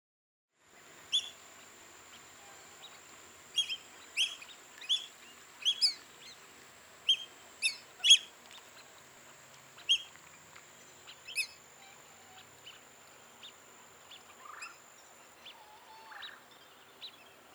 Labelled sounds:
Black-bellied Whistling Duck (Dendrocygna autumnalis)
- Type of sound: call, flight call
- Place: Orlando Wetlands, Christmas, Orange County, Florida, United States
- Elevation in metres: 0
- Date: 2014-03-16 11:09
- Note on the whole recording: calling from ten birds in marsh and then more flew in, Blue-winged Teal female quacks and faint male Blue-winged Teal calls also